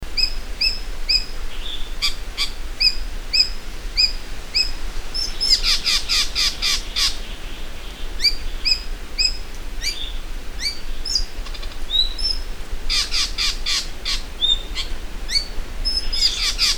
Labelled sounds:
Crested Drongo (Dicrurus forficatus)
- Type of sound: call, song
- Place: Northeast Montagne des Français, Madagascar
- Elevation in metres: 140
- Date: 2021-06-21 14:24
- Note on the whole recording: Starts with mimicry of Frances's Sparrowhawk, then proceeds to normal song tropes